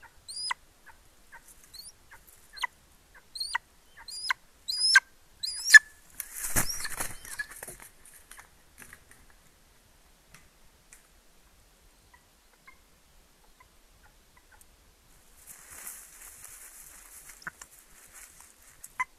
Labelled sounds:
Golden Eagle (Aquila chrysaetos)
- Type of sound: call